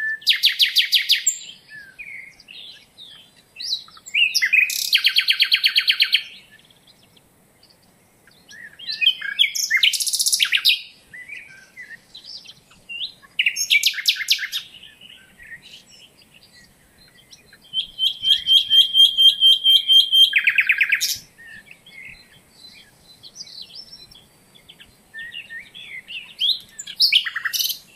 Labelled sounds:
Common Nightingale (Luscinia megarhynchos)
- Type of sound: song